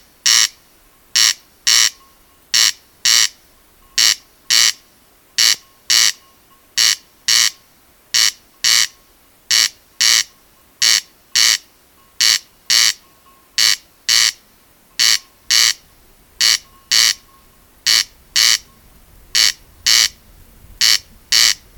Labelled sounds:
Corn Crake (Crex crex)
- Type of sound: song